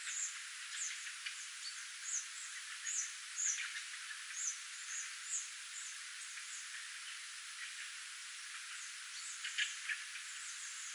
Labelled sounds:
Hawfinch (Coccothraustes coccothraustes)
- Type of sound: call